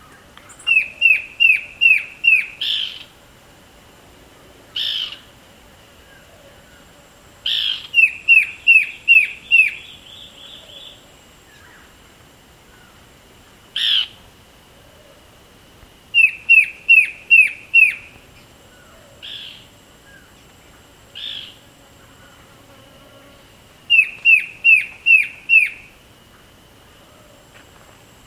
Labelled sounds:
Black-headed Antbird (Percnostola rufifrons)
- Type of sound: song
- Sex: male
- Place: Estrada do Portão, Parque Nacional do Viruá, Caracaraí, Roraima, Brazil
- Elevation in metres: 90
- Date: 2013-01-20 08:30
- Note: There is a gray Thamnophilidae which I couldn't identify calling in the background